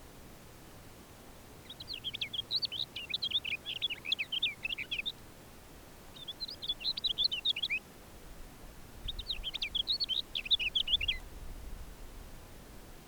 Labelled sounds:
African Desert Warbler (Curruca deserti)
- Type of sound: song
- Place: Errachidia Province, Drâa-Tafilalet, Morocco
- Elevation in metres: 750
- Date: 2014-03-25 16:47